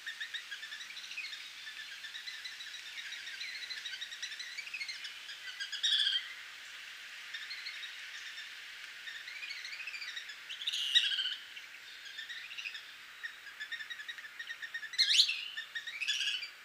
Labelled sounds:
Thick-billed Kingbird (Tyrannus crassirostris)
- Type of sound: call